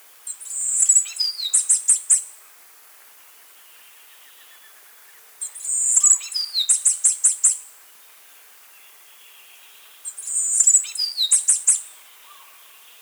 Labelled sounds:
Slate-colored Seedeater (Sporophila schistacea)
- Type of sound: song